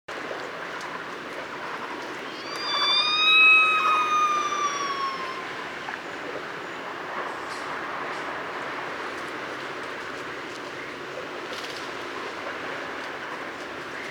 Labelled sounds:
Philippine Megapode (Megapodius cumingii)
- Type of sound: song
- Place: Pulau Manukan, Tunkun Abdul Rahman NP, Sabah, Borneo, Malaysia
- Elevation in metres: 40
- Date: 2013-12-22 09:41